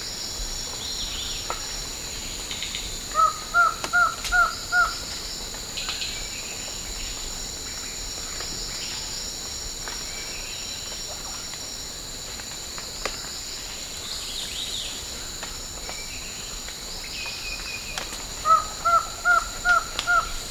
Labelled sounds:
White-shouldered Antshrike (Thamnophilus aethiops)